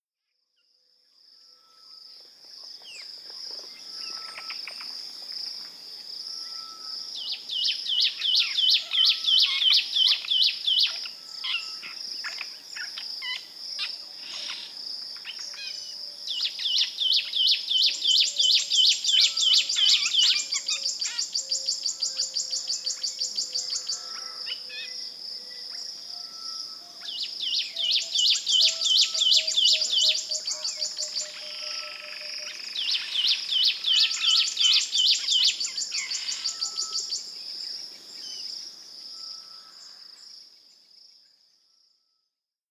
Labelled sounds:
Red-winged Prinia (Prinia erythroptera)
- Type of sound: song
- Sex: male
- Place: Chitengo, Gorongosa, Sofala, Mozambique
- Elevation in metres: 40
- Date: 2020-02-16 06:45
- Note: High Pass Filter (24dB/250Hz)